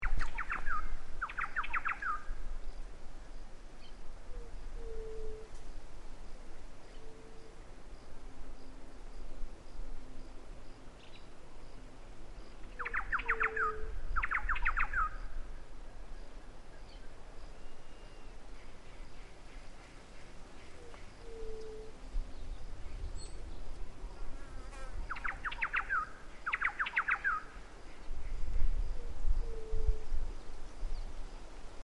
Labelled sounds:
Thrush-like Wren (Campylorhynchus turdinus)
- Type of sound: song
- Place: Pantanal Wildlife Center, MT, Brazil
- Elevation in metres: 110
- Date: 2011-09-01 07:40
- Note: A few sporadic bursts of song. Habitat is tropical deciduous woodland in dry season